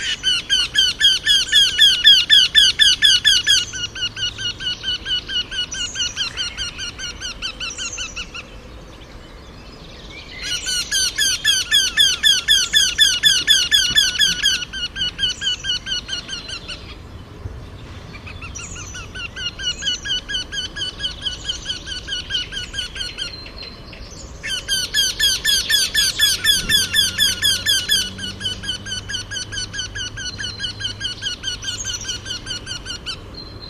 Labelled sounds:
Eurasian Wryneck (Jynx torquilla)
- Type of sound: song